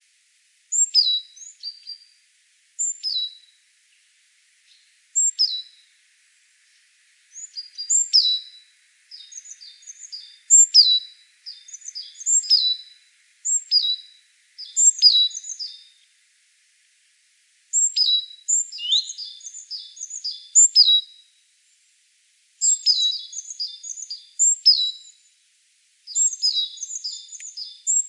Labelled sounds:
Great Tit (Parus major)
- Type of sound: call, song
- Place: Augsburg, Siebentischwald, (FeWe), Germany
- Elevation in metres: 500
- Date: 2013-12-30 09:00
- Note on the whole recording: in mixed forest >> Great Tit "call" in forground like at 0:00-0:08 --- "song" 2. Great Tit like at 0:09-0:10, 0:11-0:12, 0:14-0:15 --- at 0:19, 0:32, 0:46 Parus major, "call". ...background = Cyanistes caeruleus from 0:20; and Poecile montanus at 1:05-1:06 thanks to Martin M. and Bodo from bird net for analyzing!